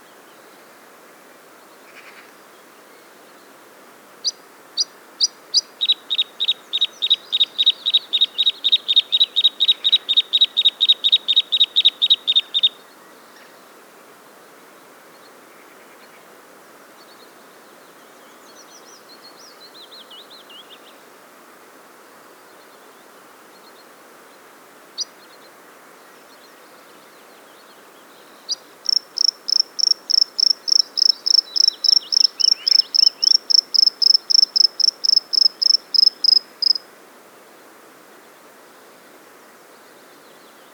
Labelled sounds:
Bluethroat (Luscinia svecica)
- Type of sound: song